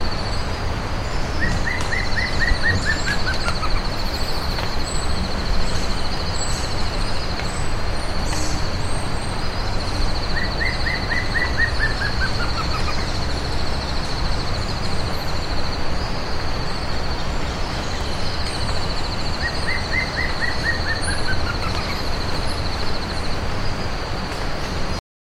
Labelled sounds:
Plain Antvireo (Dysithamnus mentalis)
- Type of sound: song
- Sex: male
- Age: adult
- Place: Bosques de Bavaria, Villavicencio, Meta, Colombia
- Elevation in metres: 400
- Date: 2020-07-18 06:30
- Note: I did not had a good view of the bird. By the song I thing it is Dysithamnus mentalis (Plain Antvireo) but I want to be sure. The birds was in the understory of a foothill forest